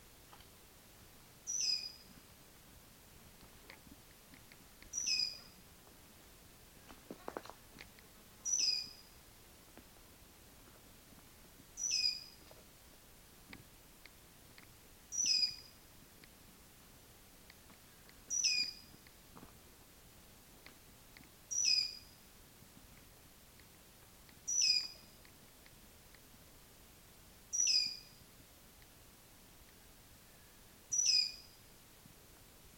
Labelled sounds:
Cundinamarca Antpitta (Grallaria kaestneri)
- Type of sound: call